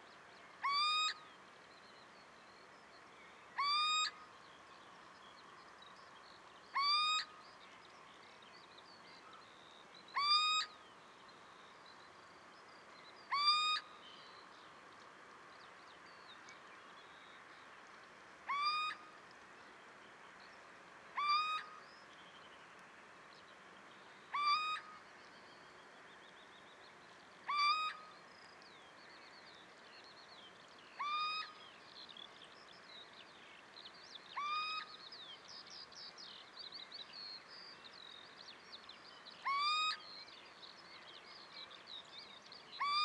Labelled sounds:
Little Owl (Athene noctua)